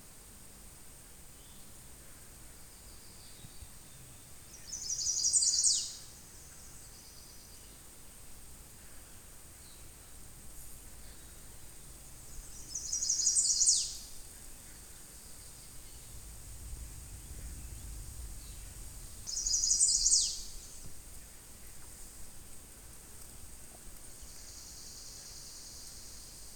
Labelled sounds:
Chestnut-sided Warbler (Setophaga pensylvanica)
- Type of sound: song